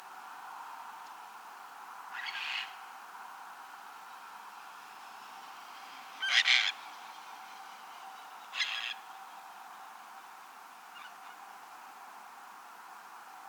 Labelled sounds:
Eurasian Curlew (Numenius arquata)
- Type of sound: nocturnal flight call, husky chatter
- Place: Panazol, Haute-Vienne, Nouvelle-Aquitaine, France
- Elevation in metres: 300
- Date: 2022-11-14 20:55